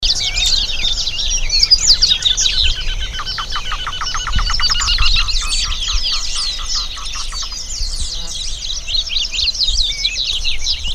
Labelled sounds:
Dark-billed Cuckoo (Coccyzus melacoryphus)
- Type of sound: call, song
- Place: Miramar, San Justo, Córdoba, Argentina
- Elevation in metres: 70
- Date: 2004-12-18 08:00
- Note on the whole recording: Many other species singing